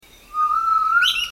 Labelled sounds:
Thicket Tinamou (Crypturellus cinnamomeus)
- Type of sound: call
- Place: Estacion biologica de Chamela, Jalisco, Mexico
- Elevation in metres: 60
- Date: 2013-06-04 06:00